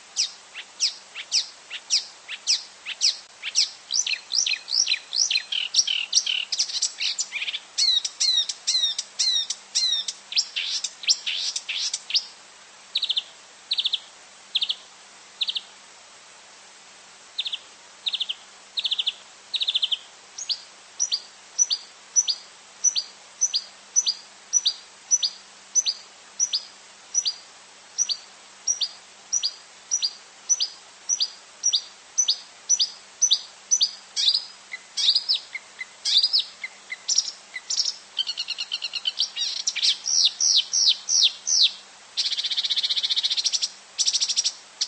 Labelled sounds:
Marsh Warbler (Acrocephalus palustris)
- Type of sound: song